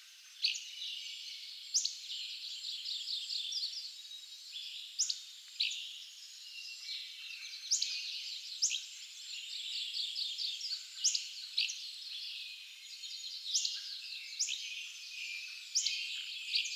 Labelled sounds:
Hammond's Flycatcher (Empidonax hammondii)
- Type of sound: dawn song